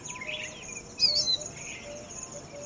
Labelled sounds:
Collared Sunbird (Hedydipna collaris)
- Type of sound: call
- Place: Sandarusi House, Tiwi, Kwale, South Coast, Kenya
- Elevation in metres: 10
- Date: 2012-10-26 07:00